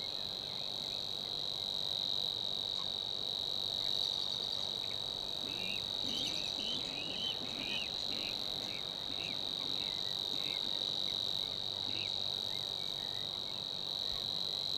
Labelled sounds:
Savi's Warbler (Locustella luscinioides)
- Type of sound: song